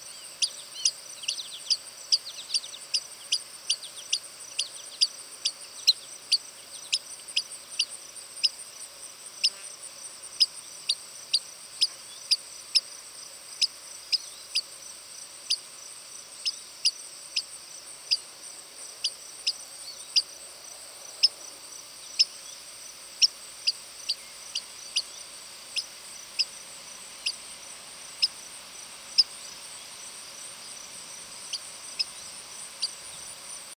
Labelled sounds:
Solitary Sandpiper (Tringa solitaria)
- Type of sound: call